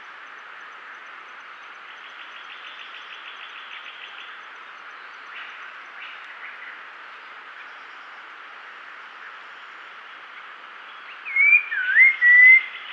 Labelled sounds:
Tanzanian Illadopsis (Illadopsis distans)
- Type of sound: song